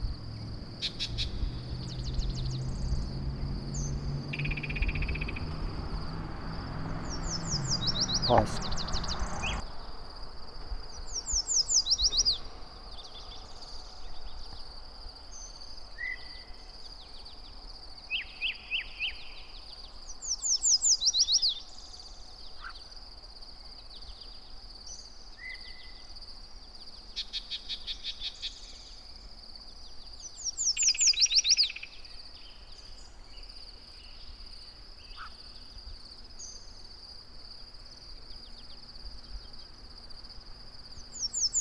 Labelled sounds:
Yellow-breasted Chat (Icteria virens)
- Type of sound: song